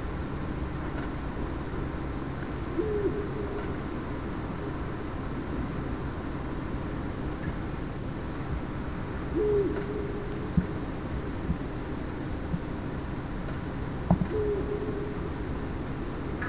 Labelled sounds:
Eurasian Eagle-Owl (Bubo bubo)
- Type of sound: song